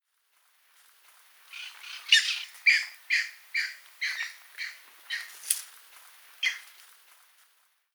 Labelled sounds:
Green Heron (Butorides virescens)
- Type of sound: alarm call
- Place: Newport, Curaçao, Netherlands
- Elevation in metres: 10
- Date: 2019-05-16 07:00